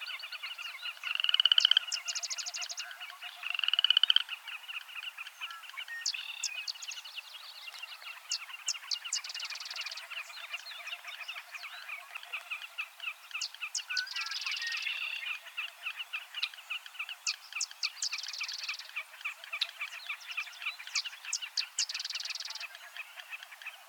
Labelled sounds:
Sedge Wren (Cistothorus stellaris)
- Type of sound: song